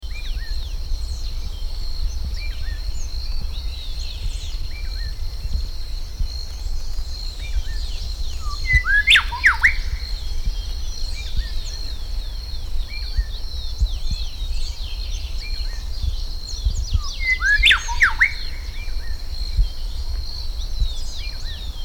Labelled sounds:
Whiskered Wren (Pheugopedius mystacalis)
- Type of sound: song
- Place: Ecuador El Limo, Loja, Ecuador
- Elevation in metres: 900
- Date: 2005-04-22 10:00